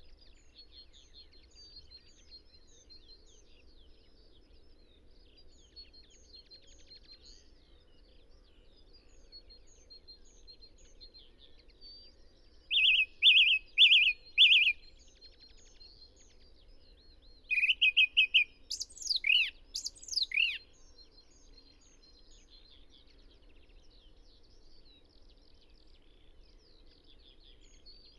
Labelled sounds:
Song Thrush (Turdus philomelos)
- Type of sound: song